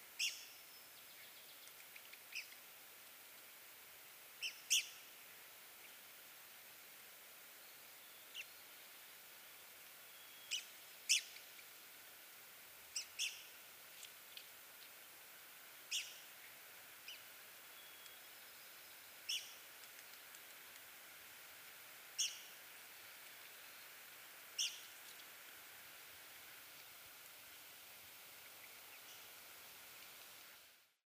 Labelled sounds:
Red-cockaded Woodpecker (Leuconotopicus borealis)